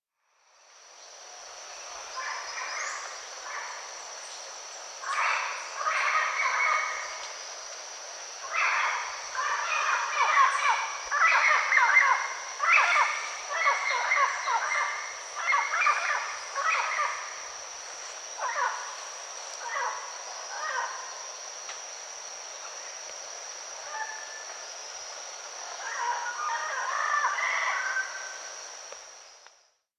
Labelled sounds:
Southern Mealy Amazon (Amazona farinosa)
- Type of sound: call
- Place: Pantiacolla Lodge, Madre de Dios, Peru
- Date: 2009-07-28 08:30
- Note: ID certainty 100%. (Archiv. tape 545 side A track 137 seq. A)